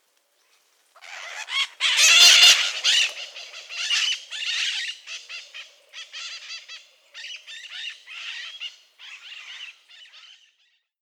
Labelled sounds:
Scarlet-fronted Parakeet (Psittacara wagleri)
- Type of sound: flight call
- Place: Mana Dulce, Cundinamarca, Colombia
- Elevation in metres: 380
- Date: 2020-05-18 09:00
- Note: flight calls of a group of about 40 birds